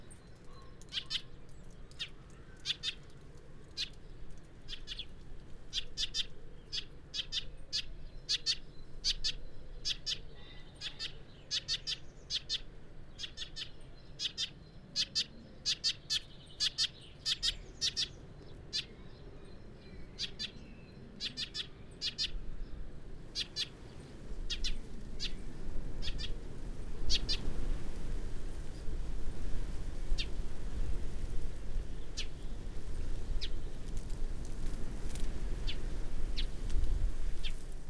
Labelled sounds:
Eurasian Tree Sparrow (Passer montanus)
- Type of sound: call
- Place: Ryedale District (near Helperthorpe), North Yorkshire, England, United Kingdom
- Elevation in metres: 80
- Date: 2017-04-12 06:26